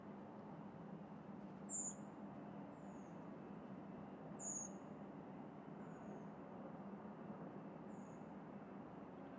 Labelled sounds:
Redwing (Turdus iliacus)
- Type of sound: nocturnal flight call
- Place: Betooni (near Tartu), Tartu City, Tartu maakond, Estonia
- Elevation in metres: 60
- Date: 2022-10-20 04:30